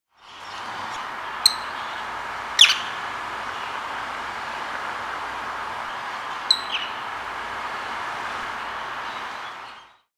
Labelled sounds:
Roseate Tern (Sterna dougallii)
- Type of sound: flight call
- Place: Marathon, Monroe, Florida, United States
- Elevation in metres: 0
- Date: 2014-05-25 06:47
- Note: flight between buildings from building where I presume they nest